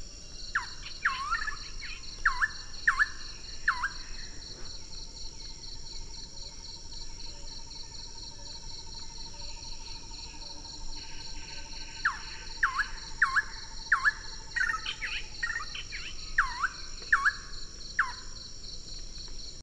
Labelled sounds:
Greater Racket-tailed Drongo (Dicrurus paradiseus)